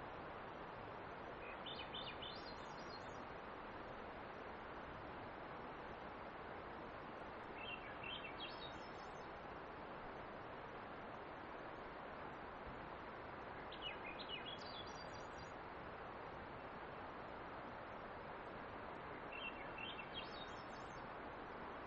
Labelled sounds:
Swainson's Thrush (Catharus ustulatus)
- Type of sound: song